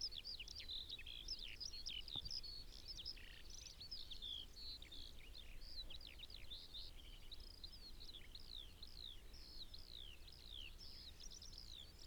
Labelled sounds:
Eurasian Skylark (Alauda arvensis)
- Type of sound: song